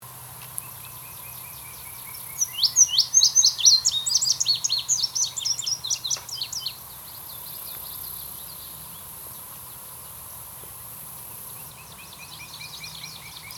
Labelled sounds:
Indigo Bunting (Passerina cyanea)
- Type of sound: song
- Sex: male
- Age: adult
- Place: Tama (near Burlington), Des Moines, Iowa, United States
- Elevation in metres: 220
- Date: 2020-07-21 16:30
- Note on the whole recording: About 15m away in shrubby hedgerow